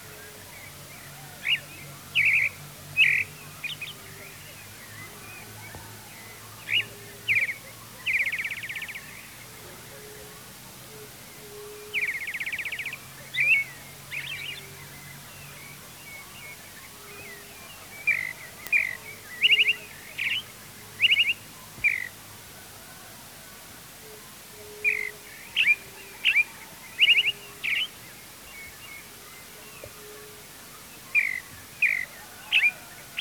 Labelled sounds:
Creamy-bellied Thrush (Turdus amaurochalinus)
- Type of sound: song